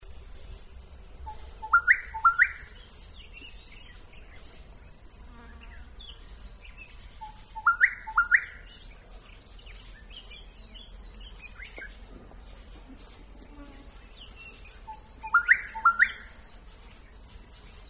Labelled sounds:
Gorgeous Bushshrike (Telophorus viridis)
- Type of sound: call
- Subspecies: quadricolor
- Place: Franklin Park, South Africa
- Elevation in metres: 900
- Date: 2011-02-22